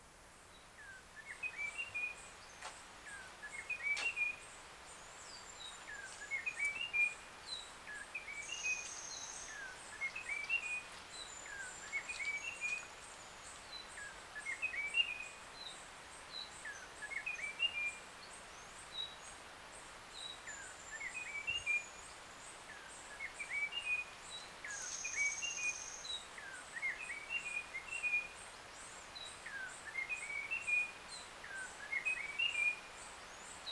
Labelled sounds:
Munchique Wood Wren (Henicorhina negreti)
- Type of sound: song
- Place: Colombia Reserva Natural Cerro El Ingles, Valle del Cauca, Colombia
- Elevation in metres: 2100
- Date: 2011-03-14 07:35